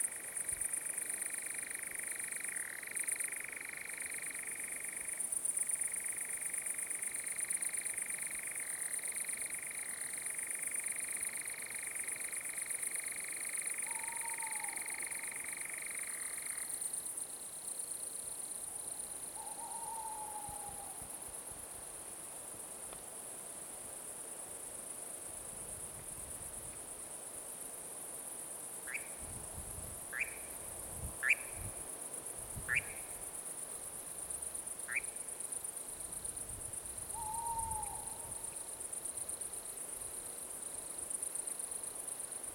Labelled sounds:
European Nightjar (Caprimulgus europaeus)